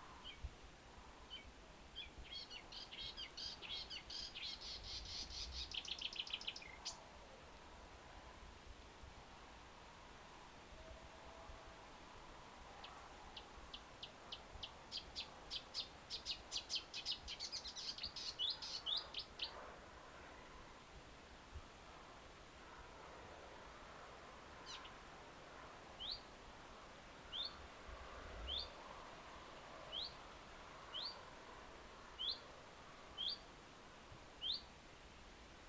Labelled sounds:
Marsh Warbler (Acrocephalus palustris)
- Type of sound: song